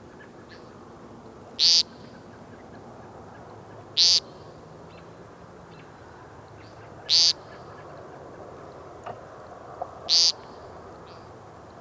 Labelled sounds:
American Woodcock (Scolopax minor)
- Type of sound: song